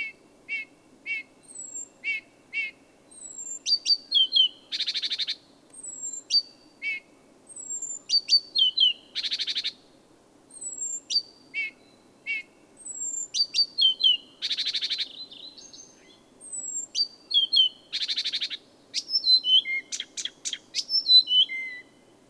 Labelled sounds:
Blyth's Reed Warbler (Acrocephalus dumetorum)